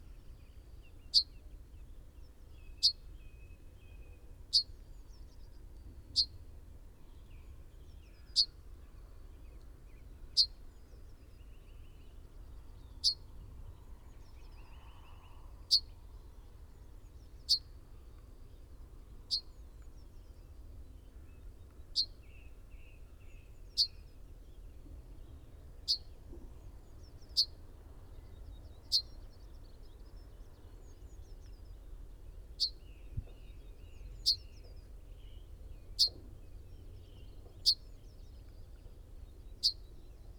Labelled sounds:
Yellowhammer (Emberiza citrinella)